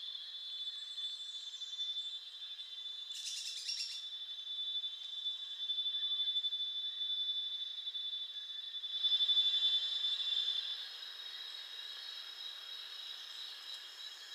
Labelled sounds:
Tschudi's Woodcreeper (Xiphorhynchus chunchotambo)
- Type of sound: call